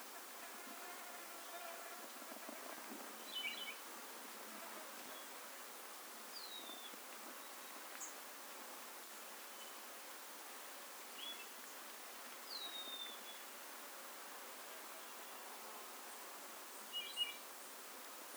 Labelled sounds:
Andean Solitaire (Myadestes ralloides)
- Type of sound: song